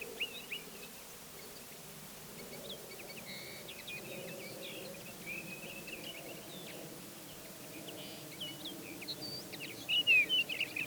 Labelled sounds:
Mistle Thrush (Turdus viscivorus)